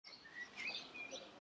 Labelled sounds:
Common Blackbird (Turdus merula)
- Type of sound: song
- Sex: male
- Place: Cannobio, Provincia del Verbano-Cusio-Ossola, Piemonte, Italy
- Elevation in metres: 220
- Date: 2017-06-01 09:00